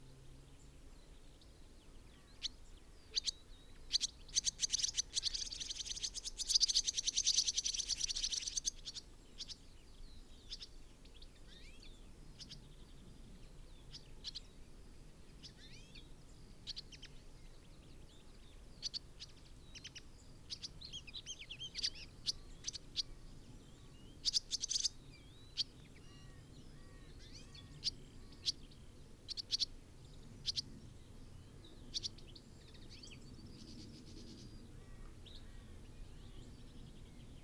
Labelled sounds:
Barn Swallow (Hirundo rustica)
- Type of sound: call
- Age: juvenile
- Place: Ryedale District (near Helperthorpe), North Yorkshire, England, United Kingdom
- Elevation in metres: 90
- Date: 2014-06-25 06:47
- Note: Swallow calls ... not filtered ... parabolic ... fledglings being fed